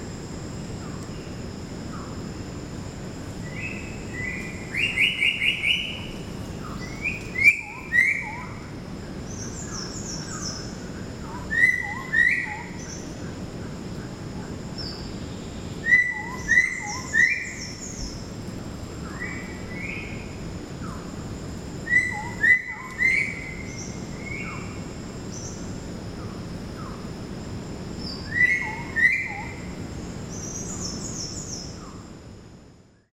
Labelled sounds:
Rusty Pitohui (Pseudorectes ferrugineus)
- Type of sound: song